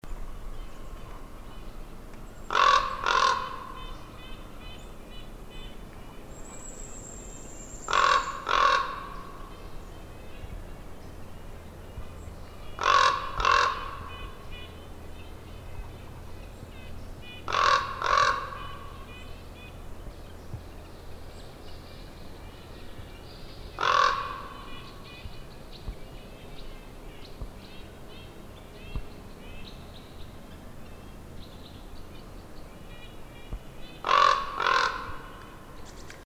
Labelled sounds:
Northern Raven (Corvus corax)
- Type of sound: call
- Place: Rocky Point Bird Observatory, Metchosin, Vancouver Island, BC, Canada
- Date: 2012-08-20 08:12